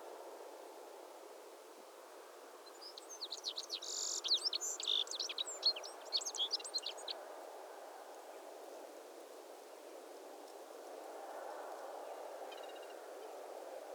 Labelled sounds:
Citril Finch (Carduelis citrinella)